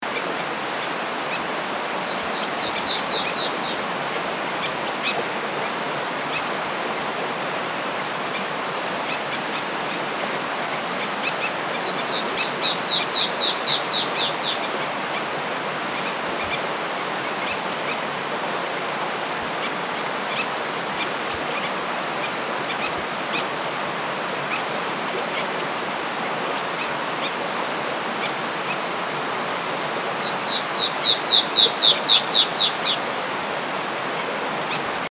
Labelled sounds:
Star-throated Antwren (Rhopias gularis)
- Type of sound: song
- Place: Parque Natural Municipal do Trabiju, Brazil
- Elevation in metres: 750
- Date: 2020-05-28 08:00